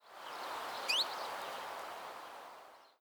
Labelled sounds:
Common Chiffchaff (Phylloscopus collybita)
- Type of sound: call
- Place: Ksar Ghilane Oasis, Douz, Kébili, Tunisia
- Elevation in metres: 220
- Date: 2016-02-17 09:45